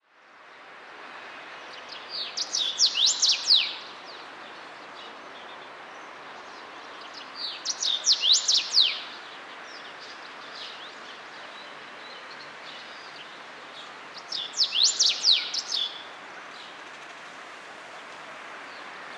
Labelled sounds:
House Bunting (Emberiza sahari)
- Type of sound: song
- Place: Gafsa, Ksar, Gafsa, Tunisia
- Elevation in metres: 300
- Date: 2015-05-16 06:00
- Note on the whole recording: High-pass filter (1000Hz, 6db)